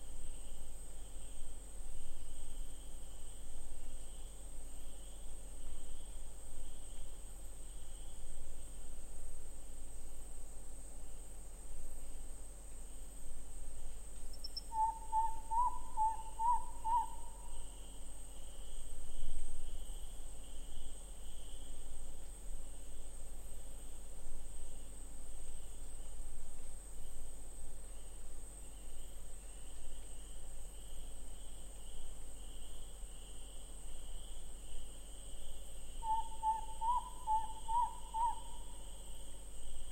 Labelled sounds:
Spotted Antpitta (Hylopezus macularius)
- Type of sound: call